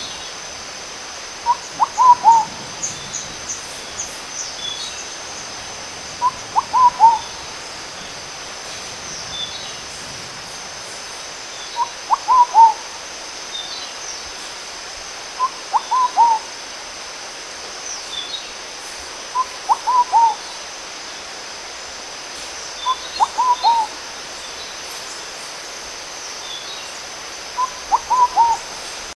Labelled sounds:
Ruddy Pigeon (Patagioenas subvinacea)
- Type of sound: song